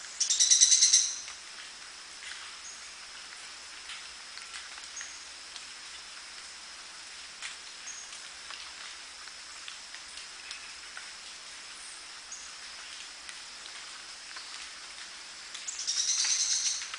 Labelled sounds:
Buff-fronted Foliage-gleaner (Dendroma rufa)
- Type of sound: song
- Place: Vidal Ramos, Santa Catarina, Brazil
- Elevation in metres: 360
- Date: 2012-05-04 09:04